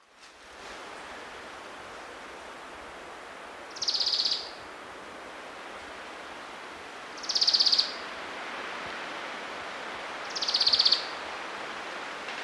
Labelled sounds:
Thorn-tailed Rayadito (Aphrastura spinicauda)
- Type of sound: song
- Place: Isla Mocha, Arauco, Región del Bío Bío, Chile
- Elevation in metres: 300
- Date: 2017-07-29 17:30